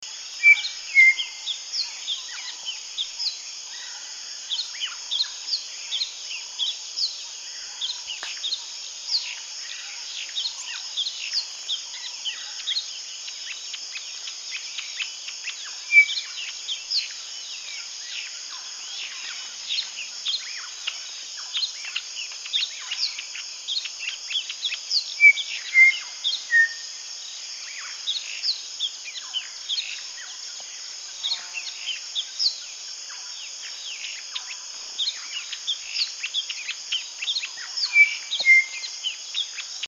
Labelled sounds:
Chinspot Batis (Batis molitor)
- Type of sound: song
- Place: Dzalamyama - s of lodge nr dambo, Central Region, Malawi
- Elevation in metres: 1200
- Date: 2015-12-12 07:52